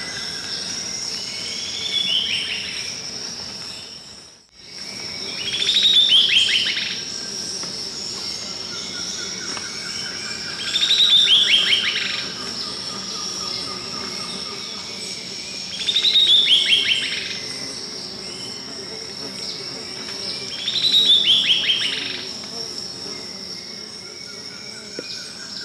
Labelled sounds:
Black-tailed Leaftosser (Sclerurus caudacutus)